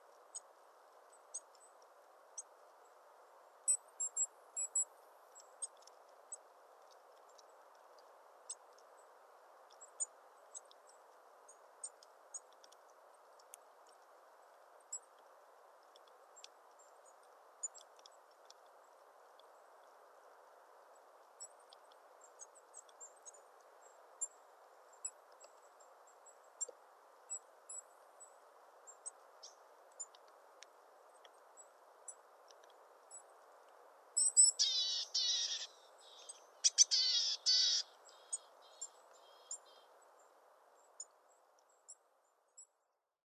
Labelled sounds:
Willow Tit (Poecile montanus)
- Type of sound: call